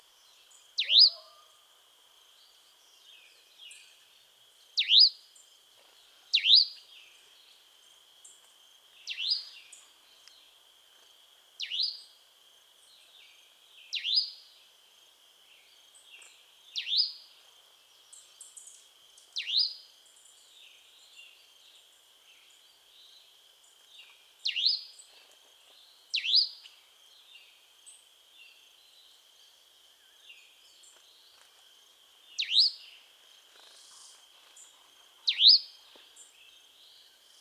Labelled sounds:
Hutton's Vireo (Vireo huttoni)
- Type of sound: song
- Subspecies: mexicanus
- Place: San Juan Bautista Guelache, Oaxaca, Mexico
- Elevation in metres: 2200
- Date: 2022-06-05 08:00